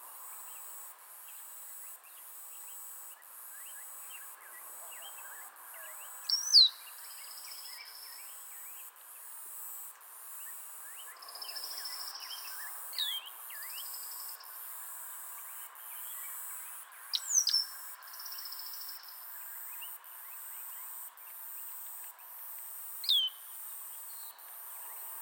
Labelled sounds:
Brown-headed Cowbird (Molothrus ater)